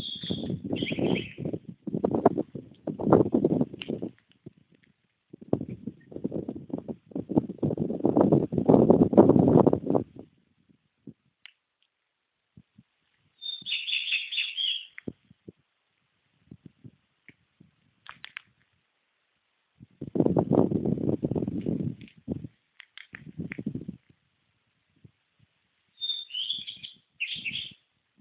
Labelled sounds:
Common Redstart (Phoenicurus phoenicurus)
- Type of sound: song